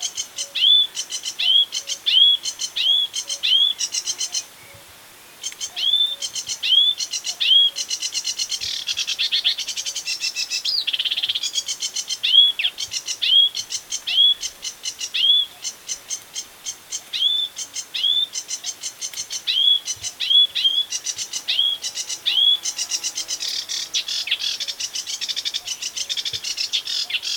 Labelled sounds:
Sedge Warbler (Acrocephalus schoenobaenus)
- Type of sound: song